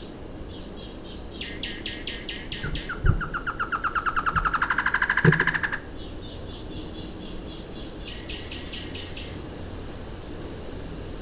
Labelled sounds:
Black-headed Trogon (Trogon melanocephalus)
- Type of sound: song